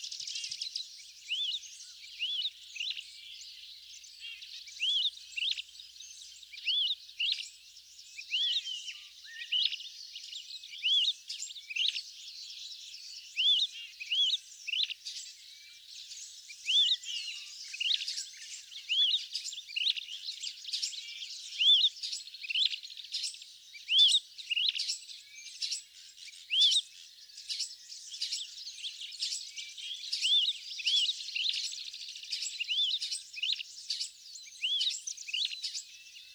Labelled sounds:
Pileated Flycatcher (Xenotriccus mexicanus)
- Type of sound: dawn song
- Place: San Pablo Etla, San Pablo Etla, Oaxaca, Mexico
- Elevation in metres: 1700
- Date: 2021-05-19 06:30